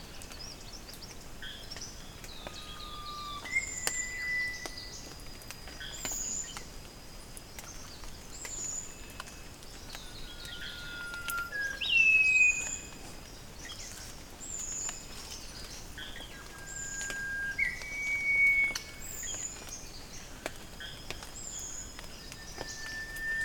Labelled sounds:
Bougainville Bush Warbler (Horornis haddeni)
- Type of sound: song